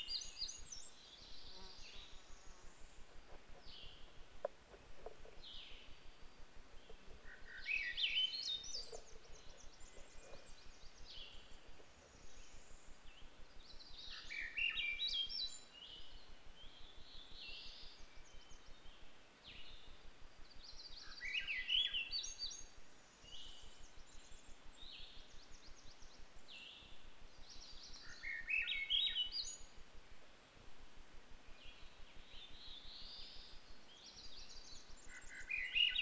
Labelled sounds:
Swainson's Thrush (Catharus ustulatus)
- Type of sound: song